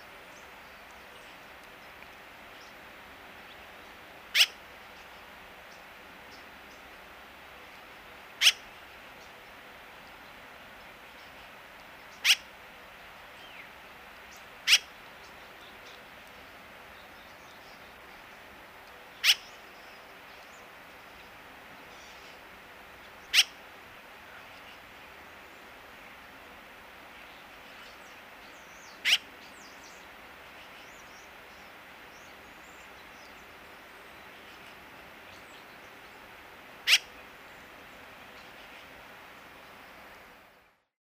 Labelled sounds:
Yellow-billed Magpie (Pica nuttalli)
- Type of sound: call